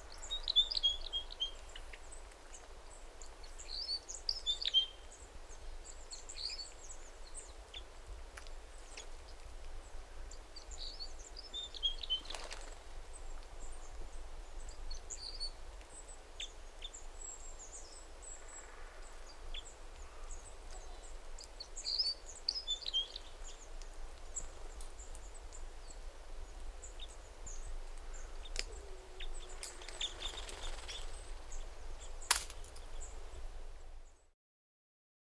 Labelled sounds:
Red Crossbill (Loxia curvirostra)
- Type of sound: song